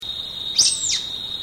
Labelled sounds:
Sulphur-bellied Flycatcher (Myiodynastes luteiventris)
- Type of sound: call
- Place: San José de Uchupiamonas, La Paz, Bolivia
- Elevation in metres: 500
- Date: 1999-01-11 10:35